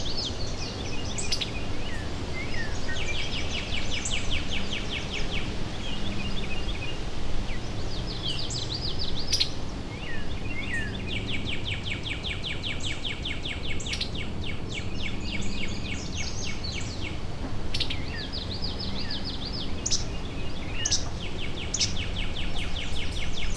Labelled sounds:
Least Flycatcher (Empidonax minimus)
- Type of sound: song